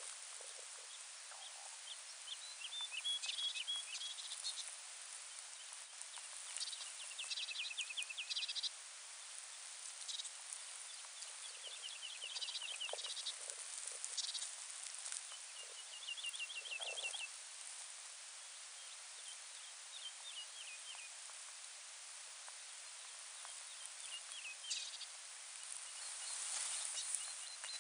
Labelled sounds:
Woodlark (Lullula arborea)
- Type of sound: song